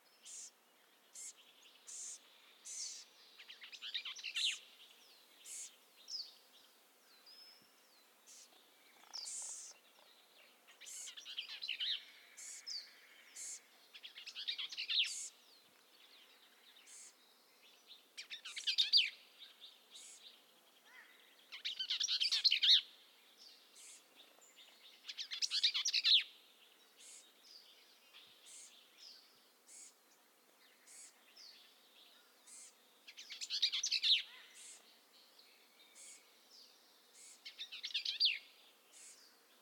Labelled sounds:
Bell's Vireo (Vireo bellii)
- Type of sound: song